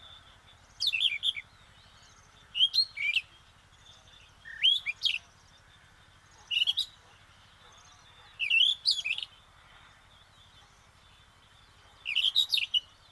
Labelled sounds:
Rufous-tailed Scrub Robin (Cercotrichas galactotes)
- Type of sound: song